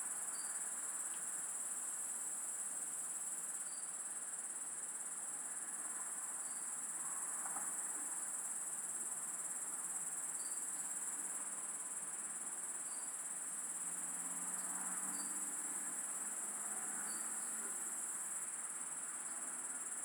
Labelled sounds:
Short-toed Treecreeper (Certhia brachydactyla)
- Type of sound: call